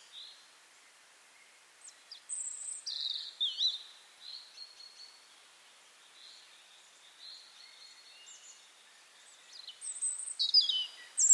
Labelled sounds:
European Robin (Erithacus rubecula)
- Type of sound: song